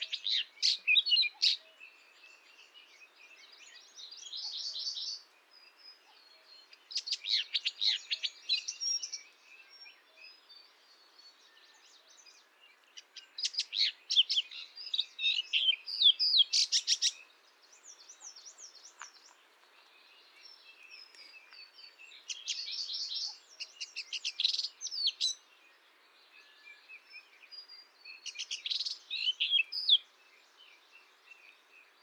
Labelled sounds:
Blunt-winged Warbler (Acrocephalus concinens)
- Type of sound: song